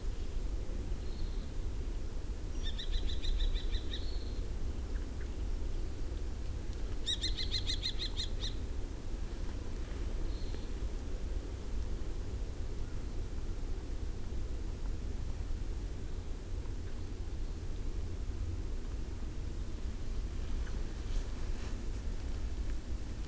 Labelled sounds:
Common Kestrel (Falco tinnunculus)
- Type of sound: call
- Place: Ryedale District (near East Lutton), North Yorkshire, England, United Kingdom
- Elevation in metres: 90
- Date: 2012-09-12 07:38